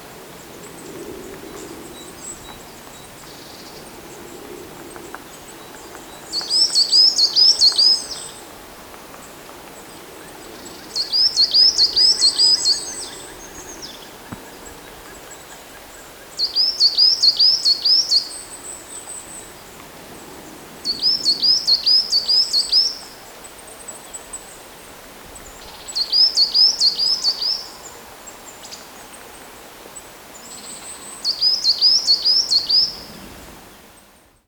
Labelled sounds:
Coal Tit (Periparus ater)
- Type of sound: song